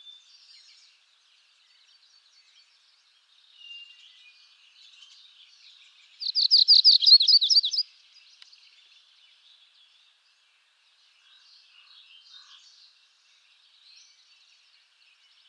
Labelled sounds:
Audubon's Warbler (Setophaga auduboni)
- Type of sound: song